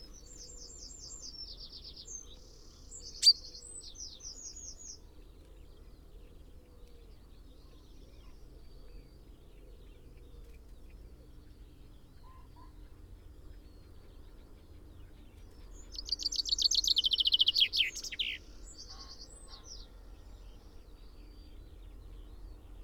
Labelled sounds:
Common Chaffinch (Fringilla coelebs)